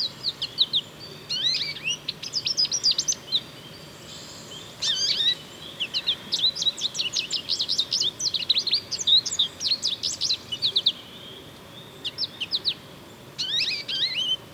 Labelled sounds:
American Goldfinch (Spinus tristis)
- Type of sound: song